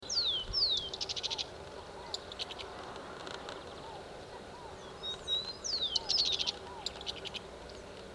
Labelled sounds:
Fork-tailed Flycatcher (Tyrannus savana)
- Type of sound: call
- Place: Anhembi, Anhembi, São Paulo, Brazil
- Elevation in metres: 460
- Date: 2013-12-21 08:30